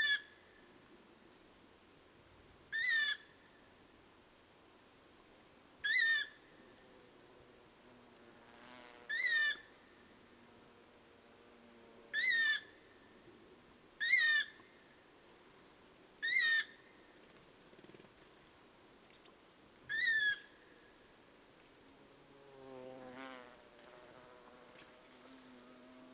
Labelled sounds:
Eurasian Pygmy Owl (Glaucidium passerinum)